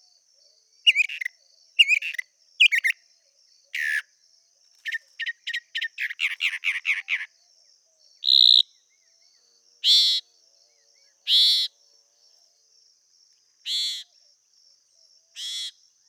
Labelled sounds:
Northern Mockingbird (Mimus polyglottos)